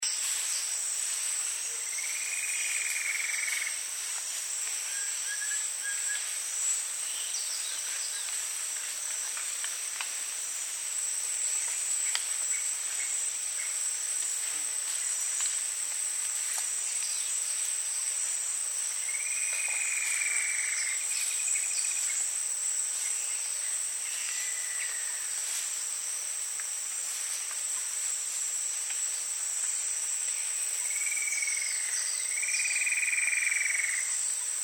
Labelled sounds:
Spot-backed Antwren (Herpsilochmus dorsimaculatus)
- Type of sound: call, song
- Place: PN Jau 2, State of Amazonas, Brazil
- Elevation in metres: 20
- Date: 2015-09-15 09:30
- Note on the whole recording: Natural songs and some calls from an unseen pair that was part of a canopy flock about 20m up in terra firme forest beside treefall gap